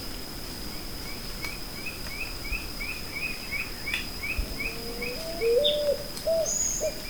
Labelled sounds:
Planalto Woodcreeper (Dendrocolaptes platyrostris)
- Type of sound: song
- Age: adult
- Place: Taquaral de Goiás, Taquaral de Goiás, Goiás, Brazil
- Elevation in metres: 750
- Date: 2021-10-14 9:24